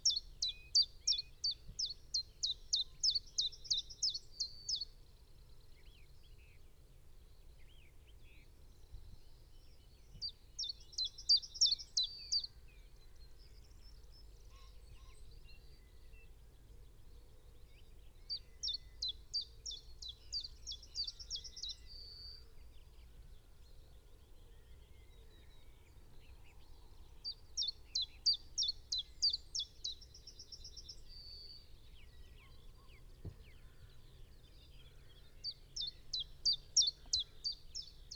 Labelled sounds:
Common Chiffchaff (Phylloscopus collybita)
- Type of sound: song